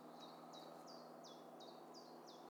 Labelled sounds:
Common Chiffchaff (Phylloscopus collybita)
- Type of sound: song
- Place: Verrone, Biella, Piedmont, Italy
- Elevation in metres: 260
- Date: 2014-03-12 08:00